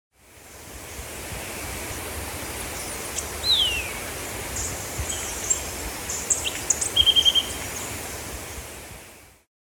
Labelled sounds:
Orange-crowned Euphonia (Euphonia saturata)
- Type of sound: call
- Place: Pichincha: Mindo-Tandayapa road, Ecuador
- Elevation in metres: 1500